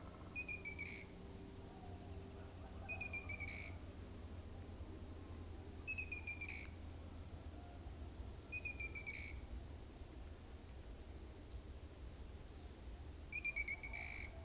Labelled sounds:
'Maranhao-Piaui' Pygmy Tyrant (Myiornis sp)